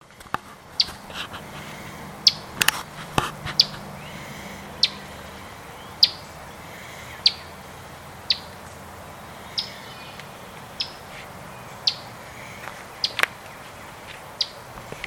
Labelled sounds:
Kentucky Warbler (Geothlypis formosa)
- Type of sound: call
- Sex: male
- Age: adult
- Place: Harrison Township (near Harrison), Hamilton County, Ohio, United States
- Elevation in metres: 200
- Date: 2022-05-11 13:33
- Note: Bird in Tulip Tree right in front of me giving sharp metallic chip notes. Tallgrass Prairie Trail. Mature deciduous woodland with Sugar Maple dominating